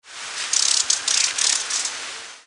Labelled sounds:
White-bearded Manakin (Manacus manacus)
- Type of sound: song
- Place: PN Iguazu-Macuco, Misiones, Argentina
- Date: 1998-08-08